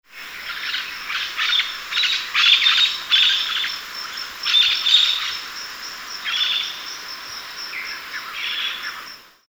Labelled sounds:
Brown-backed Parrotlet (Touit melanonotus)
- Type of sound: flight call
- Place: RPPN Serra Bonita, Camacan, Bahia., Brazil
- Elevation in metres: 850
- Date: 2017-05-15 07:00